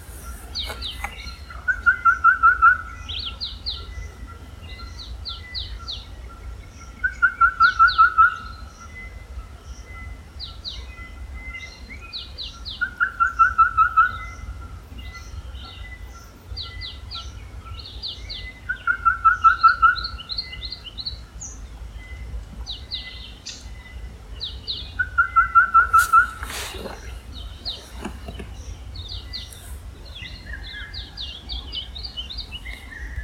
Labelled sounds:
Olive Bushshrike (Chlorophoneus olivaceus)
- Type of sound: call